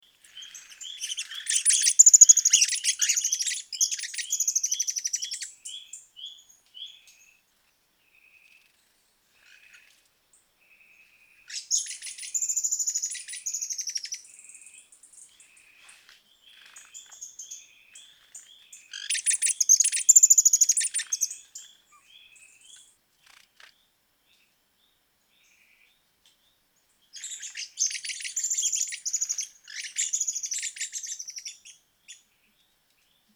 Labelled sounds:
Roraiman Flycatcher (Myiophobus roraimae)
- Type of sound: call, song
- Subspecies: rufipennis
- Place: Tepui Trail, Cabañas Yankuam, Zamora-Chinchipe, Ecuador
- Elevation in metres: 1500
- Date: 2013-01-30 10:00
- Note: calls/song in response to playback from one of a trio of birds, with calls from some of the others occasionally audible in the background. These birds were moving through the subcanopy of fairly tall forest on a steep slope in an area mostly made up of stunted forest on sandy soil. In response to playback one bird would fly in, and then the others would join it, at which point one of them (not sure which) would start vocalizing